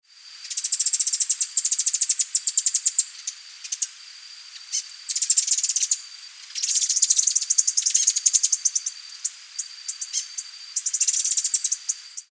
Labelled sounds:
Guira Tanager (Hemithraupis guira)
- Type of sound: song
- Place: Acambuco, Tartagal, Salta, Argentina
- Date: 2005-03-25